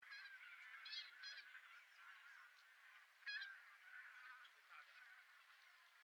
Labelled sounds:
Taiga Bean Goose (Anser fabalis)
- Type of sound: call
- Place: Shanghai, Shanghai, China
- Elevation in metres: 0
- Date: 2018-12-21 09:00